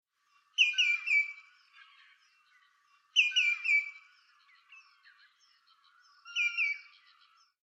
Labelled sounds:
Common Greenshank (Tringa nebularia)
- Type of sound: call
- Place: Uitkerkse polders, West-Vlaanderen, Belgium
- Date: 2007-05-06 06:10